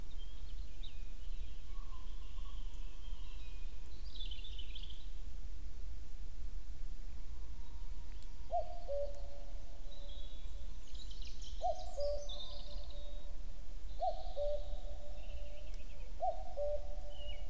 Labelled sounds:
Common Cuckoo (Cuculus canorus)
- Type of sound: song
- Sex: male
- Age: adult
- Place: Bishops Wood, near Chipnall, Shropshire/Staffordshire, England, United Kingdom
- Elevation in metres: 140
- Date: 2021-05-13 04:00
- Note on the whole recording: Male song and song variant